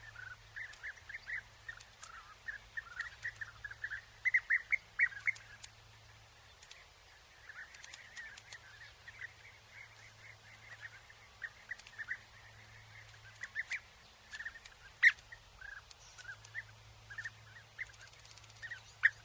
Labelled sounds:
European Bee-eater (Merops apiaster)